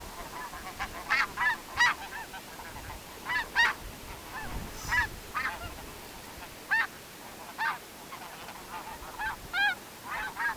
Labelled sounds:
Snow Goose (Anser caerulescens)
- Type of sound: call, wing noise
- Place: Lake Frances, Pondera County, Montana, United States
- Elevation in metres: 1200
- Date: 2017-03-25 17:46